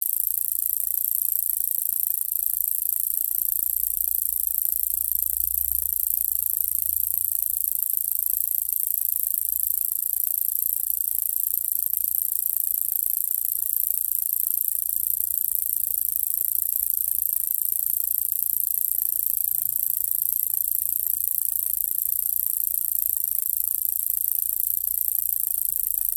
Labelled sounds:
Heath Bushcricket (Gampsocleis glabra)
- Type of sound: calling song
- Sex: male
- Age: adult
- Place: Oldenbroek, military grounds, Netherlands
- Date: 1999-08-30